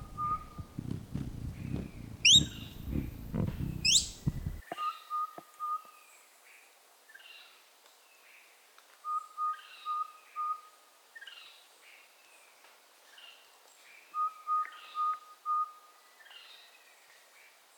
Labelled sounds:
Subtropical Pygmy Owl (Glaucidium parkeri)
- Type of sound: song